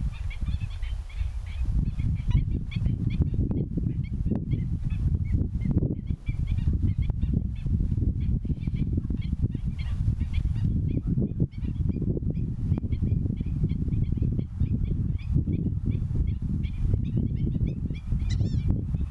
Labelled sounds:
Black-winged Stilt (Himantopus himantopus)
- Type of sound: call